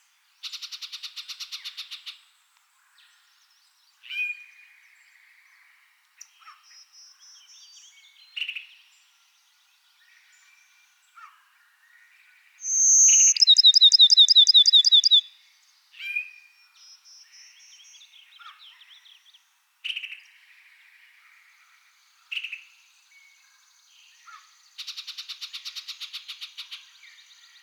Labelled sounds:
Bachman's Sparrow (Peucaea aestivalis)
- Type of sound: song